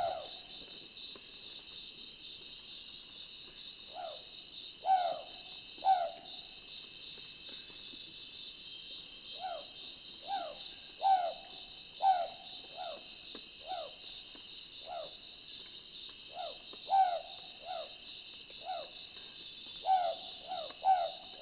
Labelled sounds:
Papuan Boobook (Ninox theomacha)
- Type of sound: song